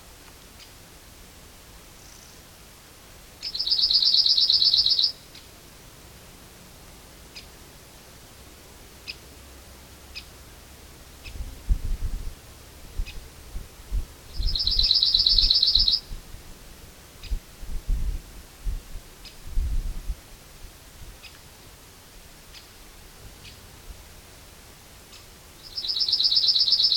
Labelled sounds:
Cirl Bunting (Emberiza cirlus)
- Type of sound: song